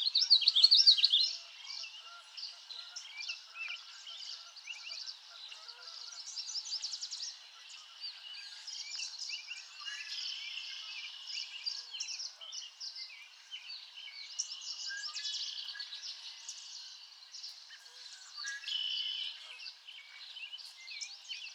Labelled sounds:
Common Yellowthroat (Geothlypis trichas)
- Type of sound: song